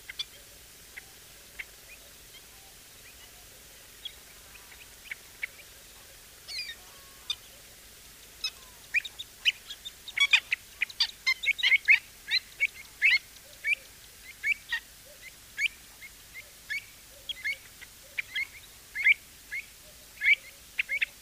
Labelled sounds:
Pied Avocet (Recurvirostra avosetta)
- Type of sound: call